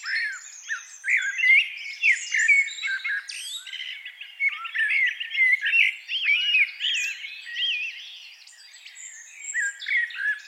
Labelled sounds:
Common Blackbird (Turdus merula)
- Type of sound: song